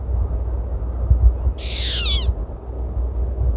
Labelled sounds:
Short-eared Owl (Asio flammeus)
- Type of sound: call
- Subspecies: bogotensis
- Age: juvenile
- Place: Ecoparque Sabana, Colombia
- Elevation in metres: 2600
- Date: 2020-12-06 17:00